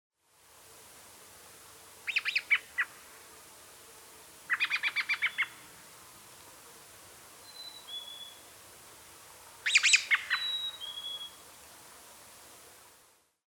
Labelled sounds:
American Robin (Turdus migratorius)
- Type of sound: call
- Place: Hayden, Routt, Colorado, United States
- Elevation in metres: 1900
- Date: 2012-04-01 12:10